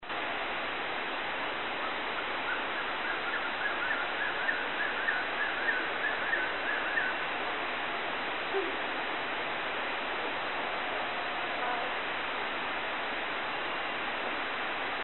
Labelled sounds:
Lyre-tailed Nightjar (Uropsalis lyra)
- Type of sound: song
- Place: Laguna Pedro Palo (alrededores: Ruta a Tena y camino entrada a la laguna), Tena, Cundinamarca, Colombia
- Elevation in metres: 2100
- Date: 2011-02-05 18:00